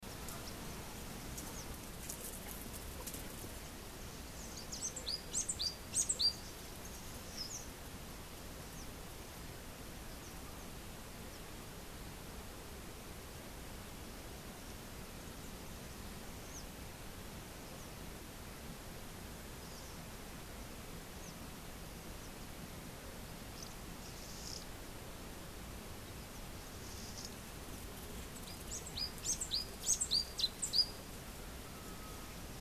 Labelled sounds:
Blue-and-yellow Tanager (Rauenia bonariensis)
- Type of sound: song
- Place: Provincia de Cañar, Ecuador
- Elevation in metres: 2600
- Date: 2016-06-09 07:00